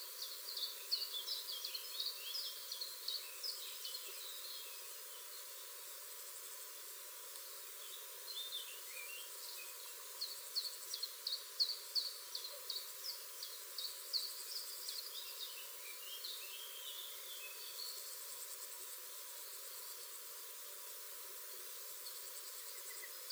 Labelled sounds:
Common Chiffchaff (Phylloscopus collybita)
- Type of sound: song